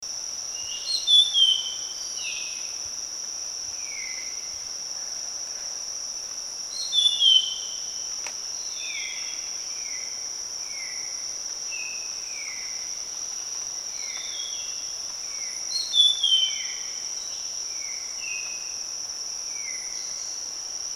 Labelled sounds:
Malayan Black-capped Babbler (Pellorneum nigrocapitatum)
- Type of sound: song
- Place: Pahang; Deerland, Malaysia
- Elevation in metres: 35
- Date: 2009-11-15 09:30
- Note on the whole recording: One of a pair on the forest floor, seen well but not seen whilst vocalising. In mature tall lowland forest